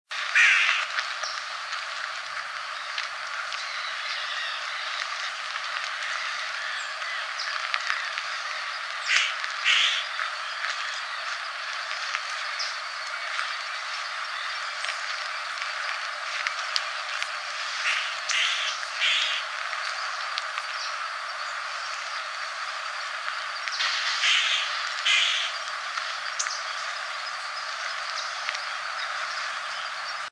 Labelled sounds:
Solitary Cacique (Cacicus solitarius)
- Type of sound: call
- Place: Reserva Ecológica Costanera Sur, Buenos Aires, Argentina
- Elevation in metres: 0
- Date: 2005-04-30